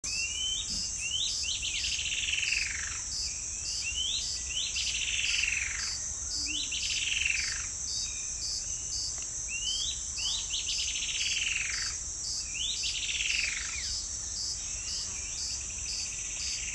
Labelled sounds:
Bluish-slate Antshrike (Thamnomanes schistogynus)
- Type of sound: song
- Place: Centro de Investigación y Conservación de Río Los Amigos (CICRA), Peru
- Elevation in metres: 260
- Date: 2018-07-18 15:00